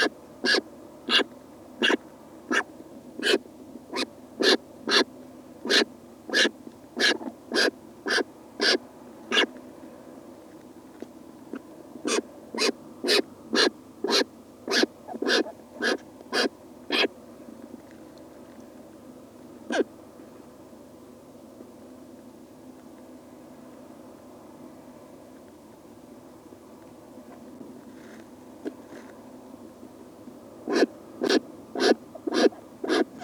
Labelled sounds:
Snow Petrel (Pagodroma nivea)
- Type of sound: call